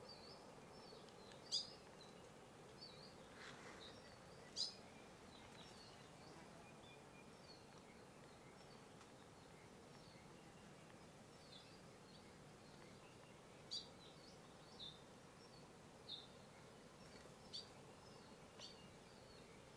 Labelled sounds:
Kauai Amakihi (Chlorodrepanis stejnegeri)
- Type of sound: call
- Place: Alaka'i Swamp trail, Kaua'i, Hawaii, United States
- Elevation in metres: 1100
- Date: 2015-01-10 12:00